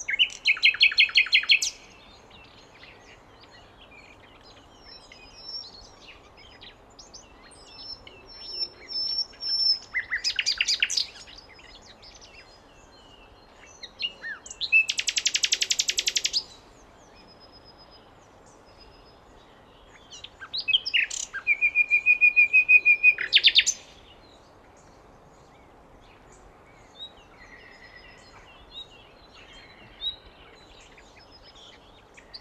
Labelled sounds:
Common Nightingale (Luscinia megarhynchos)
- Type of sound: song